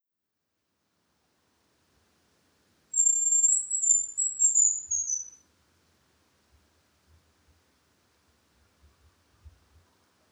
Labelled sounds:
Hazel Grouse (Tetrastes bonasia)
- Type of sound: song
- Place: Bullmark, Umeå Municipality, Västerbotten County, Sweden
- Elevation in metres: 70
- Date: 2022-10-17 06:00